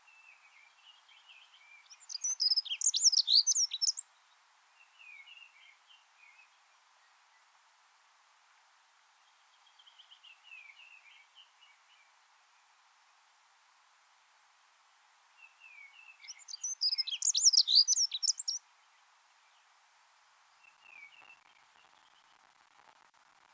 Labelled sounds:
Dunnock (Prunella modularis)
- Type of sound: song
- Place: Śnieżnik (mountain peak), Kłodzko County, Lower Silesian Voivodeship, Poland
- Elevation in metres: 1400
- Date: 2022-05-11 8:00
- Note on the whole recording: windy, a hillside with small spruces